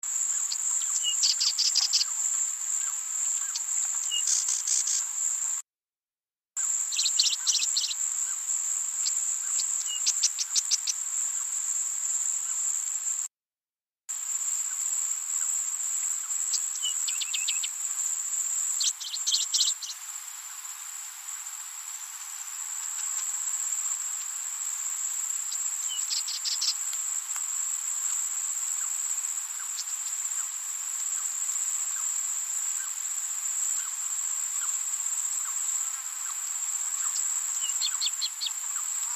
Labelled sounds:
Grass Wren (Cistothorus platensis)
- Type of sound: song
- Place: Beni Biological Station (Beni)., Bolivia
- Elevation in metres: 200
- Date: 1997-07-27